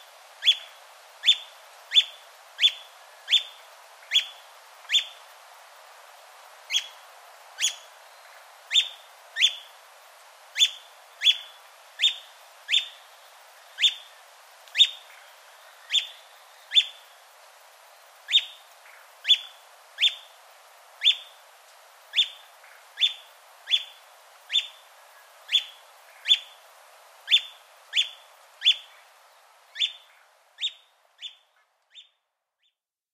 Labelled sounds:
Olivaceous Woodcreeper (Sittasomus griseicapillus)
- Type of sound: call